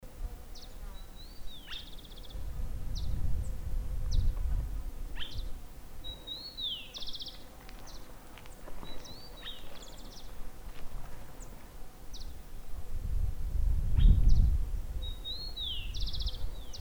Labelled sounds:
Ornate Tinamou (Nothoprocta ornata)
- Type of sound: Song
- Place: Lagunillas, Ruta 7, Jujuy, Argentina
- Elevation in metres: 3500
- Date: 2012-02-13
- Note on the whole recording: Continuacion de la grabacion anterior